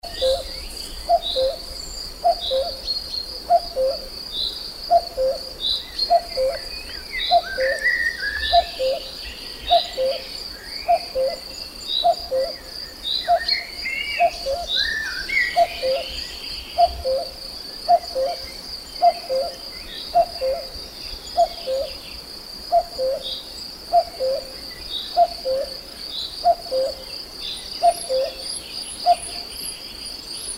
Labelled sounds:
Common Cuckoo (Cuculus canorus)
- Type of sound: song
- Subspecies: canorus
- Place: Domaine du Rey, Lignairolles, France
- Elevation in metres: 300
- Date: 2011-05-13
- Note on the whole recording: Singing from deciduous forest next to open pasture land